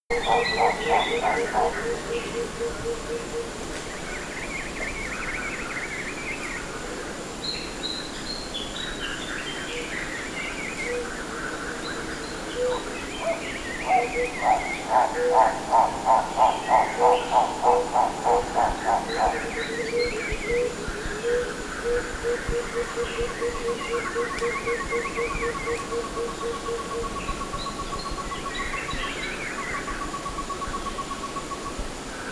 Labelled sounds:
Fischer's Turaco (Tauraco fischeri)
- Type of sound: song
- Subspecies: zanzibaricus
- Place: Unguja Ukuu (western part of Jozani NP_rarely visited_includes birds from just outside the forest), Tanzania
- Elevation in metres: 35
- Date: 2021-01-25 07:42